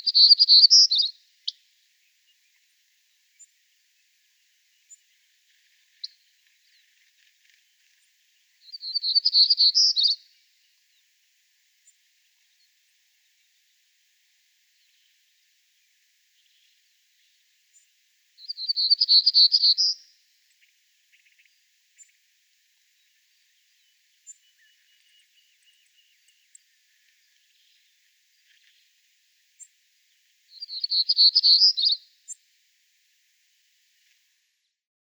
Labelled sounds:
Black-throated Grey Warbler (Setophaga nigrescens)
- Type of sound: song